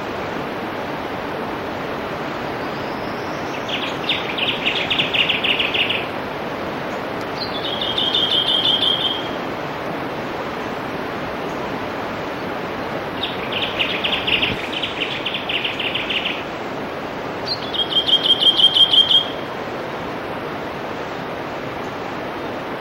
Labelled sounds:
Slaty Robin (Peneothello cyanus)
- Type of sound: song